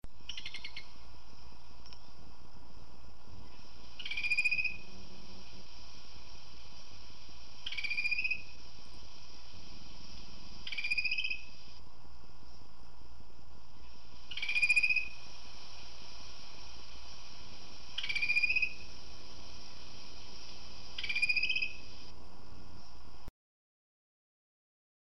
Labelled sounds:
Zimmer's Tody-Tyrant (Hemitriccus minimus)
- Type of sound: song
- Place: Allpahuayo-Mishana Reserve, Loreto, Peru
- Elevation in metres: 100